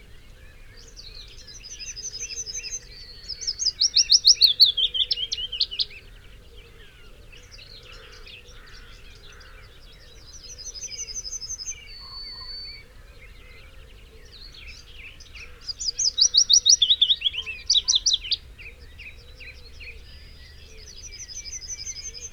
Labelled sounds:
Willow Warbler (Phylloscopus trochilus)
- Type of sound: song